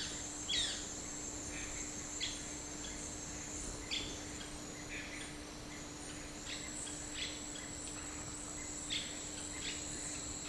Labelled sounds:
Ochre-bellied Flycatcher (Mionectes oleagineus)